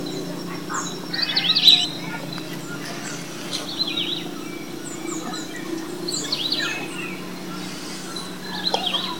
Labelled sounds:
Chico's Tyrannulet (Zimmerius chicomendesi)
- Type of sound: call
- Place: Floresta Estadual Rio Preto-Jacundá, Machadinho d'Oeste, Rondônia, Brazil
- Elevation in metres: 80
- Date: 2018-07-25 06:45
- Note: In canopy of c. 6 m-tall white-sand forest at the edge of a clearing. The "common call" following the terminology of the describers